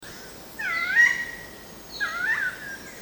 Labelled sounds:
Melanesian Megapode (Megapodius eremita)
- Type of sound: song
- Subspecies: eremita
- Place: Maravari, Vella Lavella, Solomon Islands
- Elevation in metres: 20